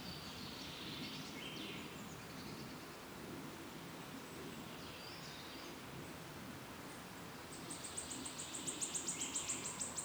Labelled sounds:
Wood Warbler (Phylloscopus sibilatrix)
- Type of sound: song